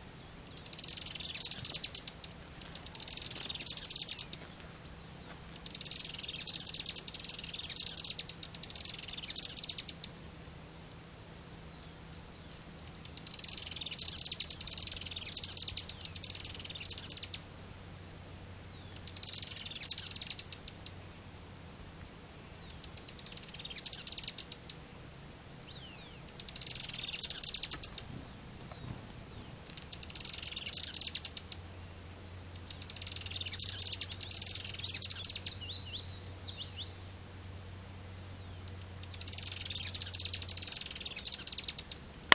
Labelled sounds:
Superciliaried Hemispingus (Thlypopsis superciliaris)
- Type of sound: song